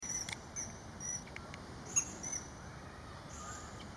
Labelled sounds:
Common Kingfisher (Alcedo atthis)
- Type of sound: flight call
- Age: adult
- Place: Nai Yang Beach National Park, Thailand
- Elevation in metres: 10
- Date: 2023-01-21 11:00
- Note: A single bird calling in flight after displaying with another bird